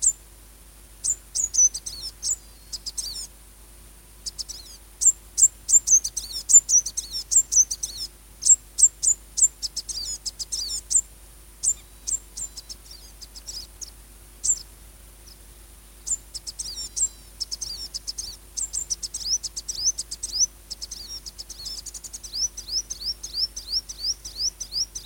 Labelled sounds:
Purple-rumped Sunbird (Leptocoma zeylonica)